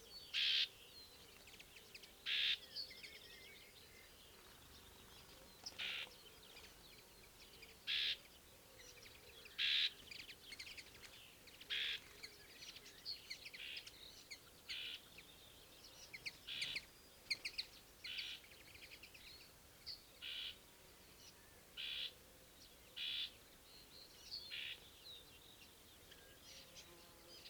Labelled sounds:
Common Whitethroat (Curruca communis)
- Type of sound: call